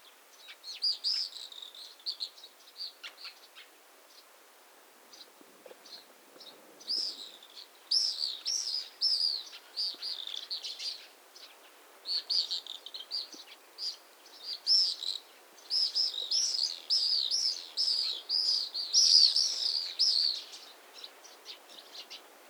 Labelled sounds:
Pacific Swift (Apus pacificus)
- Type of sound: call